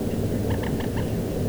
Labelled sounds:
Common Moorhen (Gallinula chloropus)
- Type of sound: nocturnal flight call
- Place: Mios, Gironde, Nouvelle-Aquitaine, France
- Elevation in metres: 20
- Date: 2021-02-23 01:30